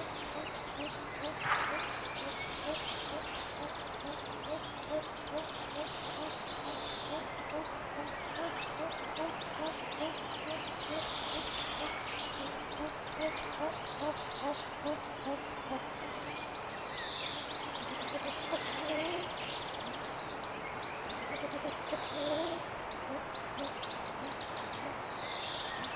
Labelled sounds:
Common Pheasant (Phasianus colchicus)